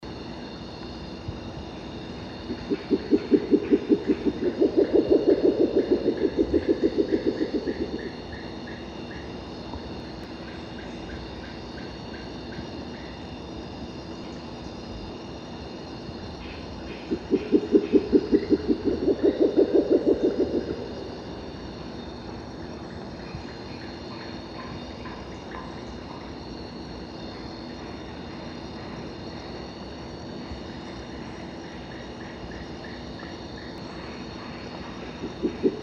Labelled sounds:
Spectacled Owl (Pulsatrix perspicillata)
- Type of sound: song
- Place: Estação Ecológica de Murici, Murici, Alagoas, Brazil
- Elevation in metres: 580
- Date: 2007-04-20 1:15
- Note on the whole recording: DCB 578-2